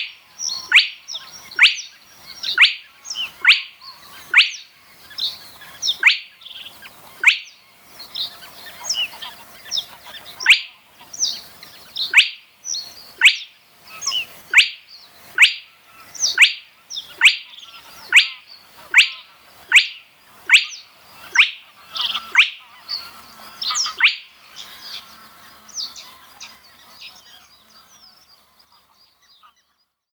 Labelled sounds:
Spotted Crake (Porzana porzana)
- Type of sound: song